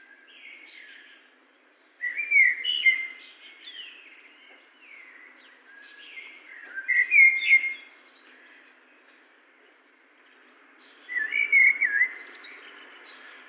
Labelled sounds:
Common Blackbird (Turdus merula)
- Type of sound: song